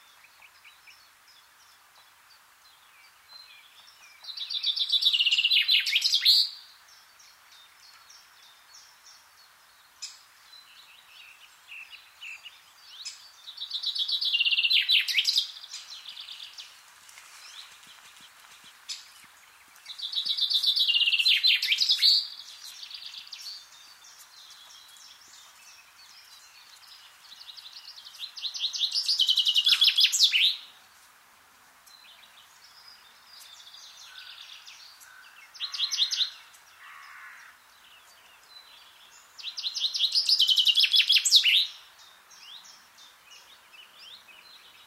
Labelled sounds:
Common Chaffinch (Fringilla coelebs)
- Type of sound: Song